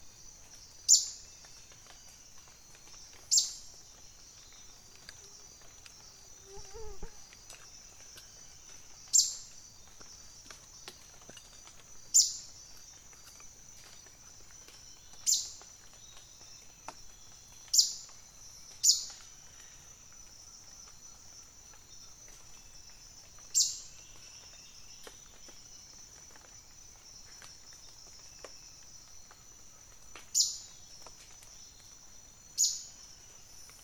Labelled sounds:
Short-billed Leaftosser (Sclerurus rufigularis)
- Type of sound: call
- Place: Varillal Felix, RNAM, Peru
- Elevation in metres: 120
- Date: 2014-10-04 06:11
- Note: Although bird was seen (in interesting position--see below), the ID as rufigularis (versus obscurior) is based partly on the call (also partly on an impression of bill shape). Bird was clinging to tree trunk in the position of a creeper. This cut include the first vocalization in this calling bout, but cuts off before the end. The bird continued to call perhaps 15 more times. Overcast, 22 °C